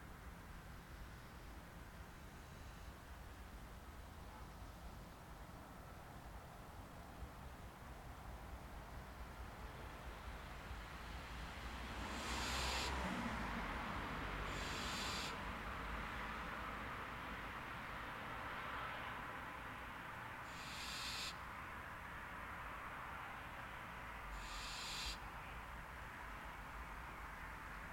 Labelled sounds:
Western Barn Owl (Tyto alba)